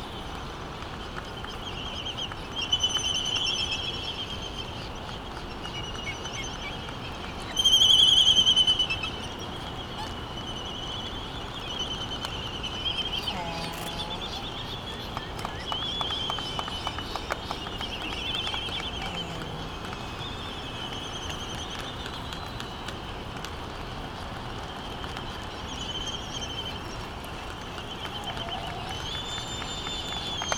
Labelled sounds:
Laysan Albatross (Phoebastria immutabilis)
- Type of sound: display